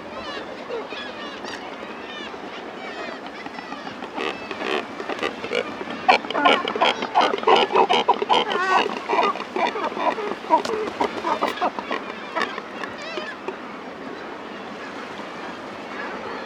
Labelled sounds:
European Shag (Gulosus aristotelis)
- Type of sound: call